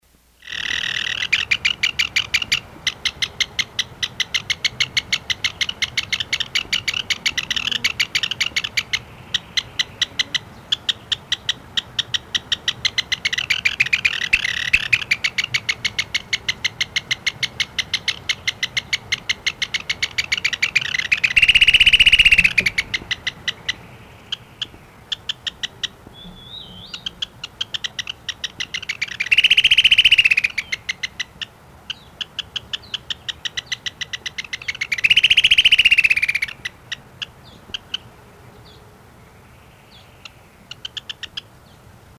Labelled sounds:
Great Xenops (Megaxenops parnaguae)
- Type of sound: call, song
- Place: Palmeiras, Chapada Diamantina, Bahia., Brazil
- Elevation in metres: 750
- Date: 1999-05-04 07:30